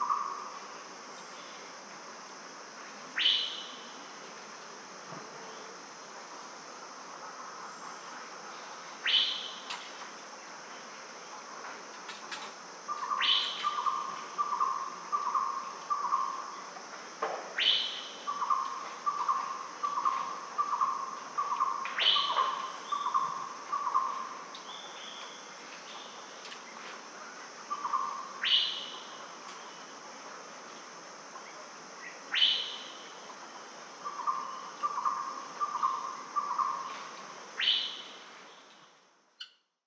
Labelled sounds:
Moustached Barbet (Psilopogon incognitus)
- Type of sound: song